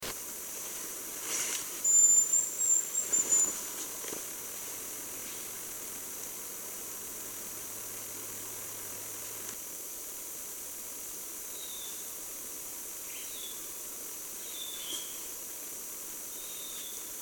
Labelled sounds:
Hazel Grouse (Tetrastes bonasia)
- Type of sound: call, song
- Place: Ärtknubben, Sweden
- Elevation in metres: 360
- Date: 2022-02-05 11:00